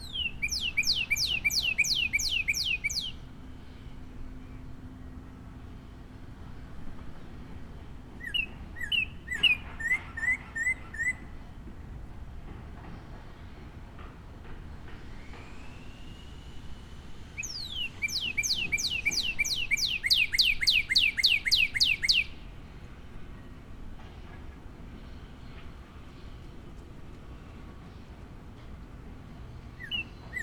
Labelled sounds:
Northern Cardinal (Cardinalis cardinalis)
- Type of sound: song